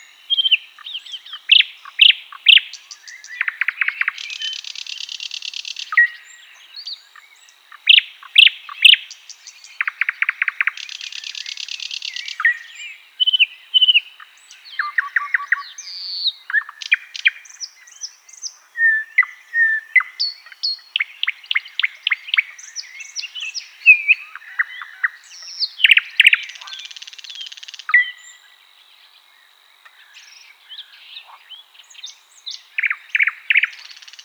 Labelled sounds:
Thrush Nightingale (Luscinia luscinia)
- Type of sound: song